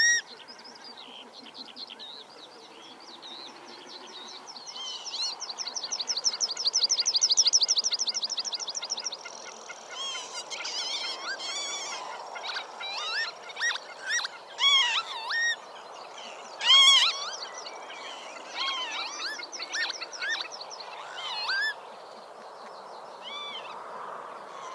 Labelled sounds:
Northern Lapwing (Vanellus vanellus)